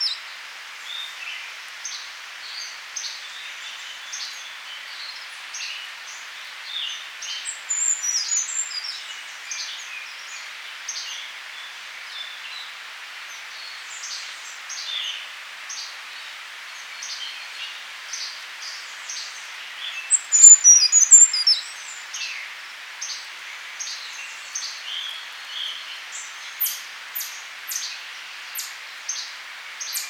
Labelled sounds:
Brown Creeper (Certhia americana)
- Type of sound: song